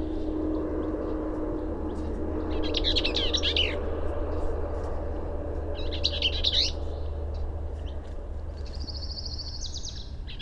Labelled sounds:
Bell's Vireo (Vireo bellii)